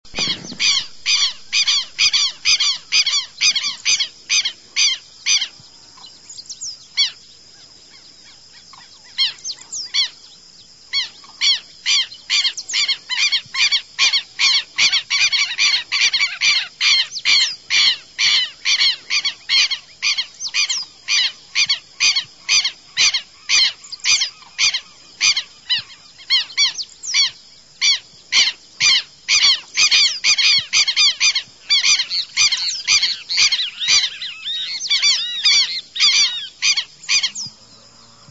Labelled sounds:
Southern Lapwing (Vanellus chilensis)
- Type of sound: Calls of group
- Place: Estancia S. Juan Poriahu, Corrientes, Argentina
- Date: 1992-11-11 6:30